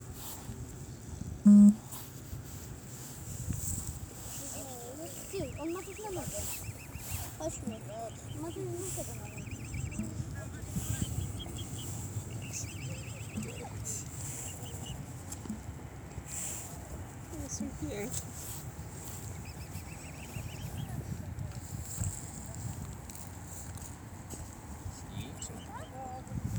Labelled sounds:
Mute Swan (Cygnus olor)
- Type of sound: call
- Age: juvenile
- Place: Kraków, Kraków, Lesser Poland Voivodeship, Poland
- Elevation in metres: 200
- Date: 2023-10-29 10:28
- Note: Family- 2 ad, 3 juv, only juvs were calling. Habitat- river in an urban area